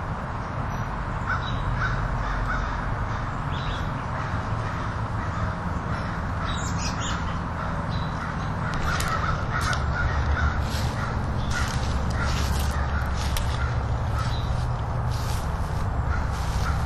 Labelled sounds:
American Crow (Corvus brachyrhynchos)
- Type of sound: call